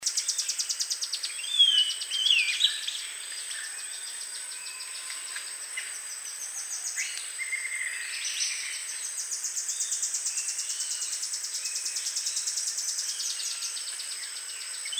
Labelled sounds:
Ringed Antpipit (Corythopis torquatus)
- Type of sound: song
- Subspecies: anthoides
- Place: Cristalino Jungle Lodge, MT, Brazil
- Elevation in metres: 250
- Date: 2003-11-26 08:34
- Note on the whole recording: Terra firme forest. Two cuts, natural and after playback